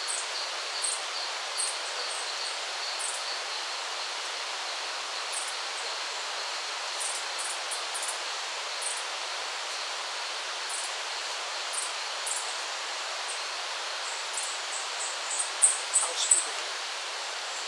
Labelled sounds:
Spectacled Tetraka (Xanthomixis zosterops)